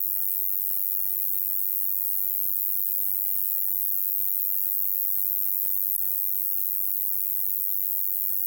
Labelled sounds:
Large Conehead (Ruspolia nitidula)
- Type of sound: calling song
- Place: (Castilla y León: Avila) Rio Tiétar, 3 km S Ramacastañas 18 july 2019 loc 2, Spain
- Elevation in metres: 375
- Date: 2019-07-23 23:17